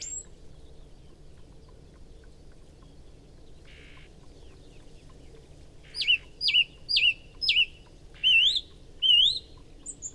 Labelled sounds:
Song Thrush (Turdus philomelos)
- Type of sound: song